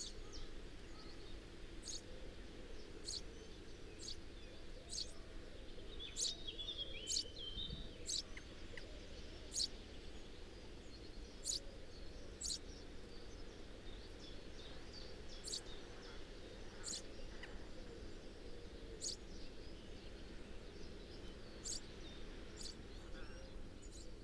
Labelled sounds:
Eurasian Tree Sparrow (Passer montanus)
- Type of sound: call